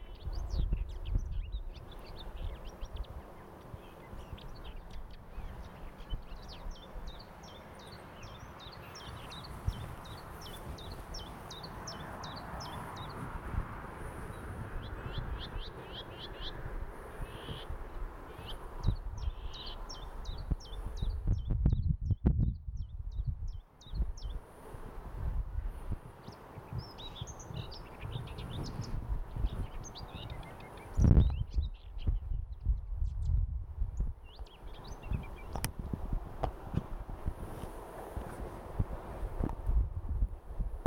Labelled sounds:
Common Whitethroat (Curruca communis)
- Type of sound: song